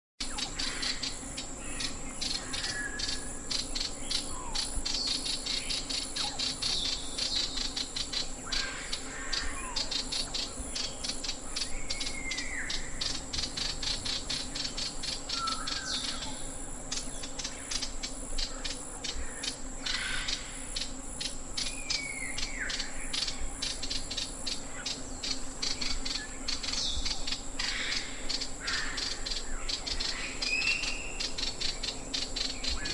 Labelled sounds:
Principe Sunbird (Anabathmis hartlaubii)
- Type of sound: call
- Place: Santo Antonio, Principe, Sao Tome
- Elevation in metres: 110
- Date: 2013-04-26 07:00
- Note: Different call. Made while foraging in understory near ground in plantation forest